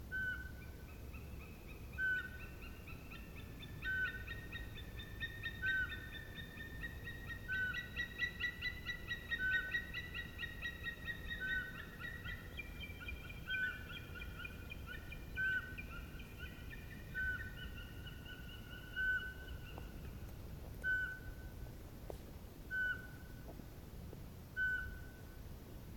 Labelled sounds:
White-tailed Eagle (Haliaeetus albicilla)
- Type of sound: call
- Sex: male
- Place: Niedersachsen, Germany
- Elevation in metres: 60
- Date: 2021-02-21 18:15